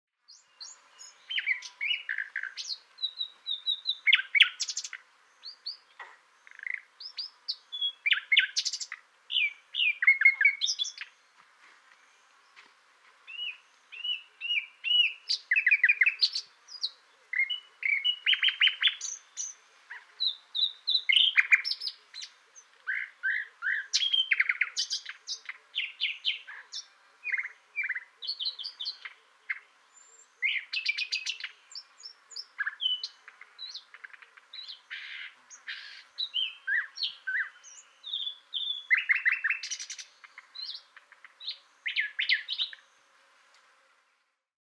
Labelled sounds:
Thrush Nightingale (Luscinia luscinia)
- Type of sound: song
- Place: Sof Omar, Ethiopia
- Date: 2015-12-11 15:00
- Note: Based on almost continuous song, rather this species than Common Nightingale, although the latter is more likely here this time of the year